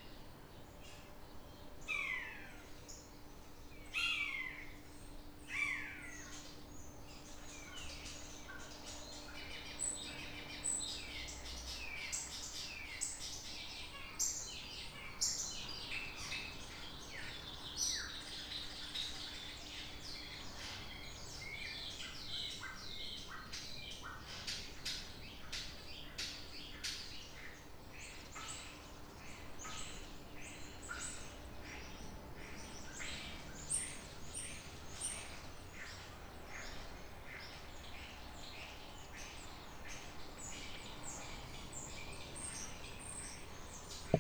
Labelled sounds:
Common Starling (Sturnus vulgaris)